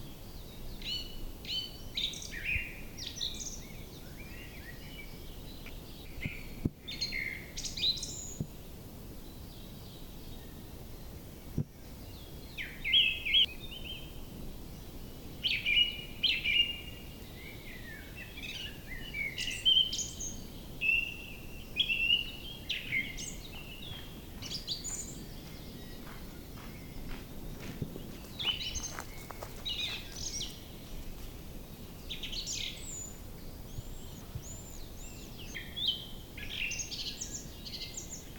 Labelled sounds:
Song Thrush (Turdus philomelos)
- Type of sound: song